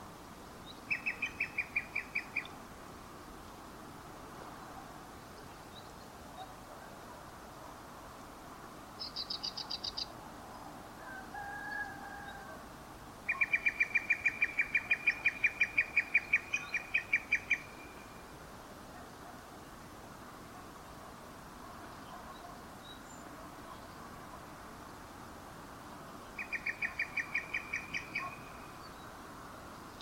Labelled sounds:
Iberian Green Woodpecker (Picus sharpei)
- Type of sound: call
- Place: Sete Fontes, São Victor (near Braga) Braga, Portugal
- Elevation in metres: 220
- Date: 2024-04-09 12:14